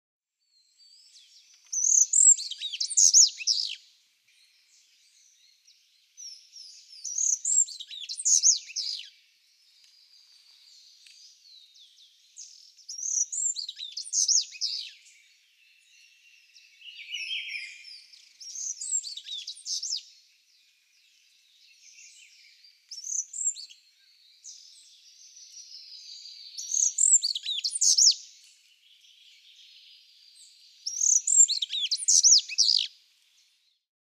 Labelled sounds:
Mountain Wren (Troglodytes solstitialis)
- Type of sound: song
- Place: Santa Laura pass, Salta, Argentina
- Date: 2013-10-16 07:00